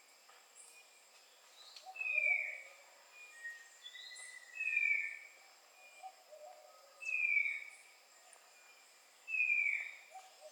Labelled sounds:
Slaty-capped Shrike-Vireo (Vireolanius leucotis)
- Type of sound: song